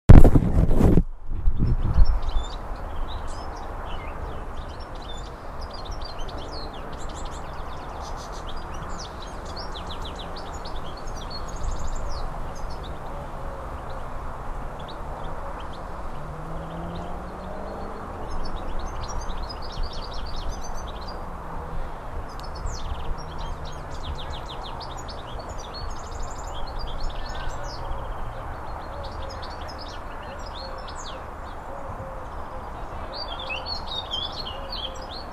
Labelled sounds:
European Goldfinch (Carduelis carduelis)
- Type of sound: alarm call, song
- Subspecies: parva
- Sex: male
- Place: parque del alamillo, sevilla, andalucía, Spain
- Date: 2014-07-05
- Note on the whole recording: A great urban park with mediterranean natural vegetation and a lake. Un gran parque periurbano con vegetación mediterránea autóptona y un gran lago